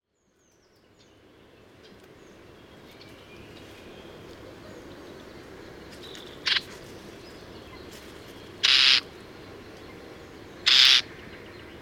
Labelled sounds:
Marsh Warbler (Acrocephalus palustris)
- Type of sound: call
- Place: Lektorsstigen (near Stockholm), Stockholm Municipality, Stockholms län, Sweden
- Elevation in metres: 20
- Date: 2023-06-25 08:00